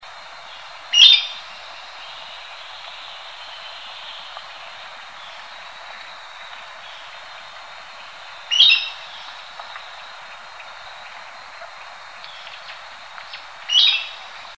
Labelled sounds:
Andean Slaty Thrush (Turdus nigriceps)
- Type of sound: call
- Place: Tariquia, El Cajón, Tarija, Bolivia
- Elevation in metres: 725
- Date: 2004-08-15 7:50